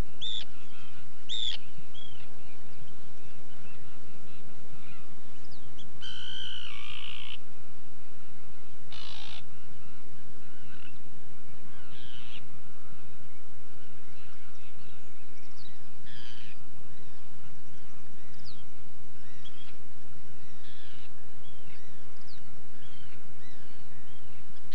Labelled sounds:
Arctic Tern (Sterna paradisaea)
- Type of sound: flight call